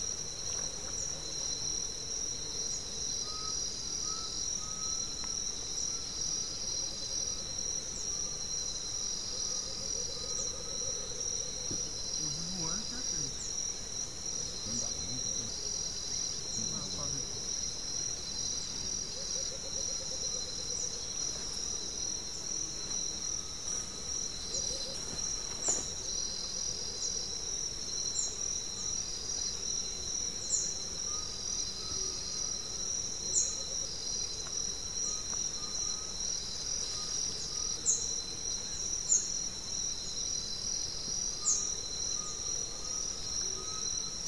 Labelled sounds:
Red-legged Honeycreeper (Cyanerpes cyaneus)
- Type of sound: call
- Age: adult
- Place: Fazenda São Miguel, Itajá, Goiás, Brazil
- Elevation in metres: 550
- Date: 2024-01-18 5:42
- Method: in the hand